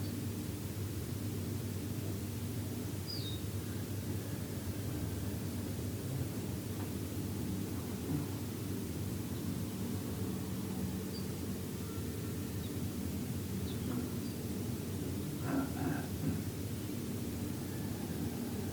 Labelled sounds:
Ortolan Bunting (Emberiza hortulana)